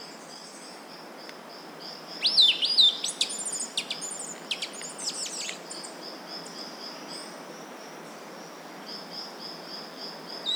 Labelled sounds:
Yellow-legged Thrush (Turdus flavipes)
- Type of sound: song